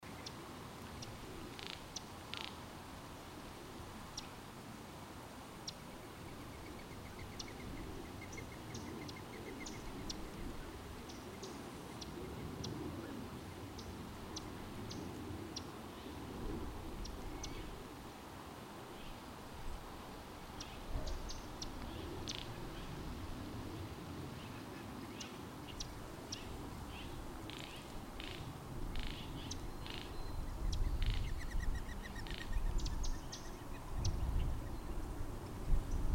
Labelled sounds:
Greater Roadrunner (Geococcyx californianus)
- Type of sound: call
- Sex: female, male
- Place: Veterans Oasis Park (near Chandler), Maricopa County, Arizona, United States
- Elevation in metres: 380
- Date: 2019-07-17 16:00
- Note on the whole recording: Adult calling to another adult. Tail erect and moving from side to side when the pair meet